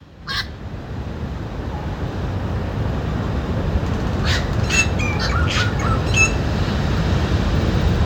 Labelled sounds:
Little Wattlebird (Anthochaera chrysoptera)
- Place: Byron Bay, Byron Shire, New South Wales, Australia
- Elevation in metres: 10
- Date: 2022-05-27 07:00